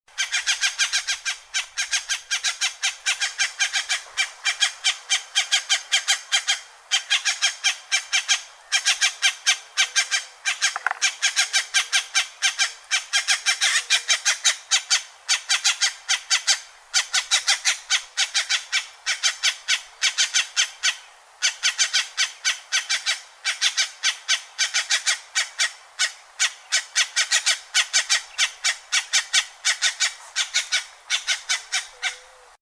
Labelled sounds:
White-tailed Jay (Cyanocorax mystacalis)
- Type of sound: call
- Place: Bosque de Pómac, Lambayeque, Peru
- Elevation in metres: 80
- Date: 2011-01-09